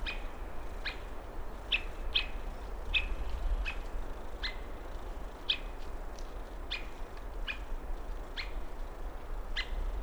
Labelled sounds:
Eurasian Three-toed Woodpecker (Picoides tridactylus)
- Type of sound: alarm call